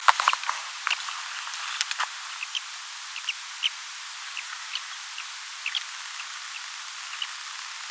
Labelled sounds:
Mountain Plover (Charadrius montanus)
- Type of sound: call
- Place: Evergreen Sod Farm, Pinal County, Arizona, United States
- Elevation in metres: 500
- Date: 2015-12-13 10:00
- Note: Group of ~40 foraging in grass (not sod) before taking flight. High pass filter (1000Hz, 36db Rolloff); amplified (35.9db)